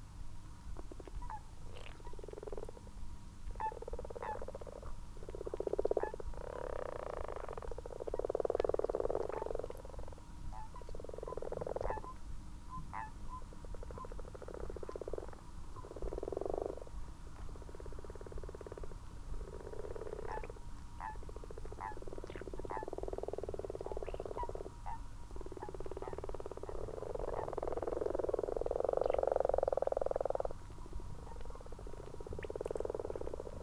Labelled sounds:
Common Frog (Rana temporaria)
- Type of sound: advertisement call